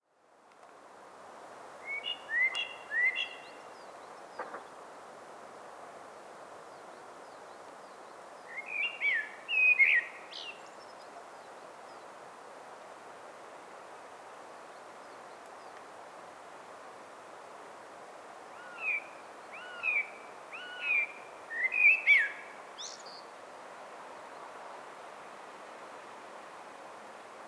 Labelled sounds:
Common Blackbird (Turdus merula)
- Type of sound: alarm call, song
- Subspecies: merula
- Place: Mercantour National Park (near Breil-sur-Roya), Alpes-Maritimes, Provence-Alpes-Côte d'Azur, France
- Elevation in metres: 1000
- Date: 2015-04-06 13:30